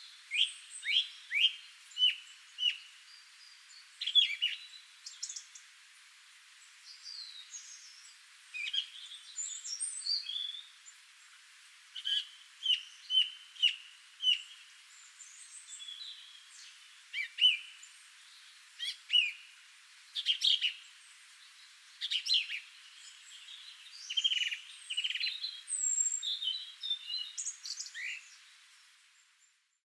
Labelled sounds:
Song Thrush (Turdus philomelos)
- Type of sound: song